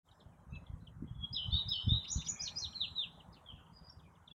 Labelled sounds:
Common Redstart (Phoenicurus phoenicurus)
- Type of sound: song
- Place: Gordola, Locarno, Ticino, Switzerland
- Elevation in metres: 200
- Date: 2017-05-30 09:30